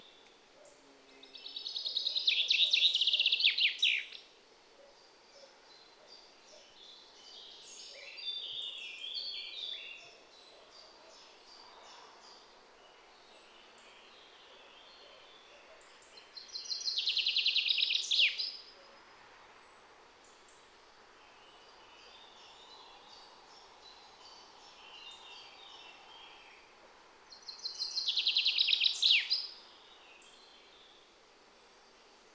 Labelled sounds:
Common Chaffinch (Fringilla coelebs)
- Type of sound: song
- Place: Galez, Hautes-Pyrénées, Occitanie, France
- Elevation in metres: 460
- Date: 2020-06-28 19:59
- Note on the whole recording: TascamDR05 - Dodotronic parabole